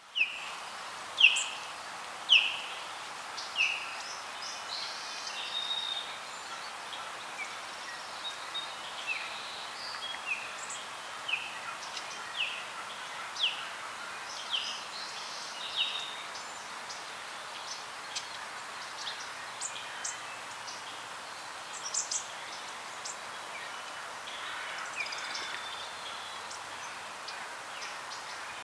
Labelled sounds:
Western Osprey (Pandion haliaetus)
- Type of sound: alarm call, call
- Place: Oaks Bottom NWR, Portland, Multnomah County, Oregon, United States
- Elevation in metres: 0
- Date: 2018-04-25 13:01